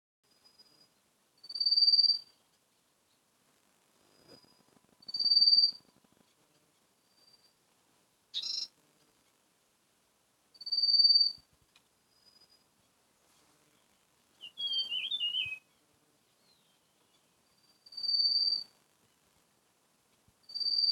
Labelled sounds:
Rufous-faced Warbler (Abroscopus albogularis)
- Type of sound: song
- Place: Jiji Township, Nantou County, Taiwan Province, Taiwan
- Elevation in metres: 1300
- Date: 2022-01-04 07:30